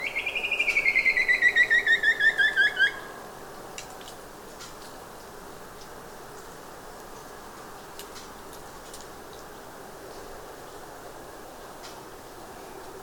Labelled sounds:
Ivory-billed Woodcreeper (Xiphorhynchus flavigaster)
- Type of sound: song
- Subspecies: yucatanensis
- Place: Chemuyil predio el venado Tulum, Quintana Roo, Mexico
- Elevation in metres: 10
- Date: 2018-12-05 07:00